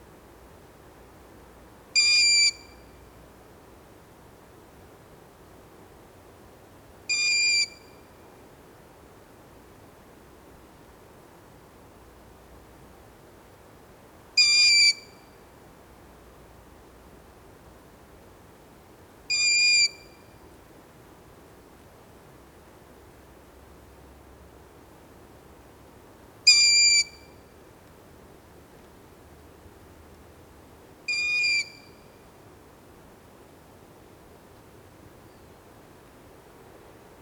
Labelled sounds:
Long-eared Owl (Asio otus)
- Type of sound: begging call